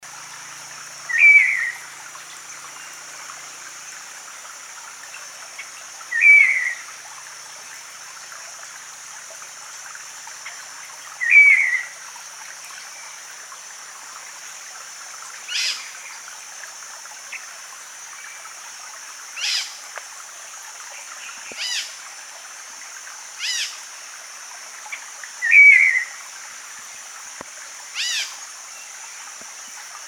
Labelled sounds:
Philippine Bulbul (Hypsipetes philippinus)
- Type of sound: call
- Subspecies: saturatior
- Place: Maragusan (San Mariano) (near Maragusan), Compostela Valley, Davao Region, Philippines
- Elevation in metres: 800
- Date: 2020-02-13 16:16